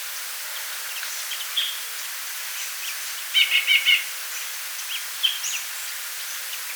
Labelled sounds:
White-breasted Nuthatch (Sitta carolinensis)
- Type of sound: call
- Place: Tlalpan (near Ciudad de México), Ciudad de México, Mexico
- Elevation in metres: 2300
- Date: 2020-10-31 07:00